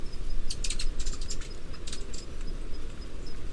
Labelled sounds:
Outcrop Sabrewing (Campylopterus calcirupicola)
- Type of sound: call
- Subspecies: calcirupicola
- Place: Lapa Grande State Park, Montes Claros, Minas Gerais, Brazil
- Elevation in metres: 850
- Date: 2018-07-04 07:30